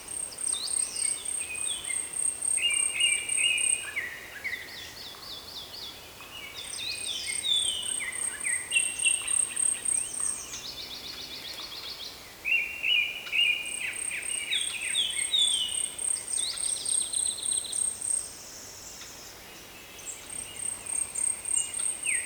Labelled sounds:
Asian Stubtail (Urosphena squameiceps)
- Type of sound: song